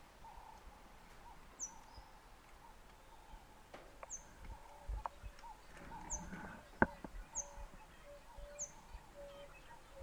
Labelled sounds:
Shelley's Sunbird (Cinnyris shelleyi)
- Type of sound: song